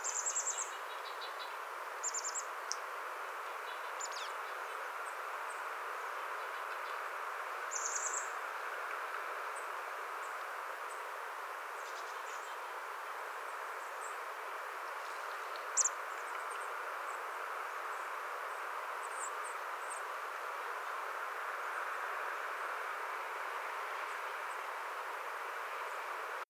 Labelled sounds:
Red-breasted Nuthatch (Sitta canadensis)
- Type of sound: song